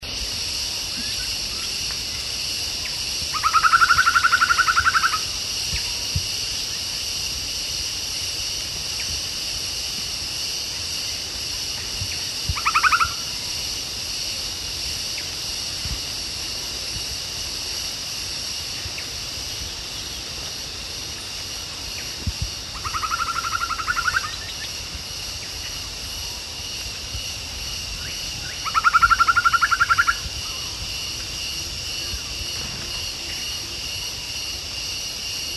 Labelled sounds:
Puff-backed Honeyeater (Meliphaga aruensis)
- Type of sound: call
- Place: Varirata National Park, National Capital District, Papua New Guinea
- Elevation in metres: 750
- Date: 2006-12-23 10:20
- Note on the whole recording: Seen (for what it's worth). Ref.: NK (B 498-512)